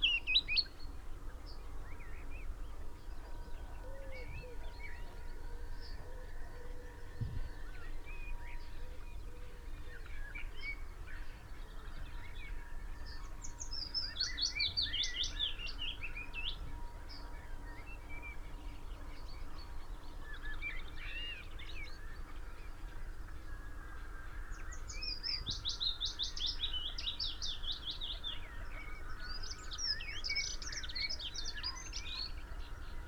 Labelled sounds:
Willow Warbler (Phylloscopus trochilus)
- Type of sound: song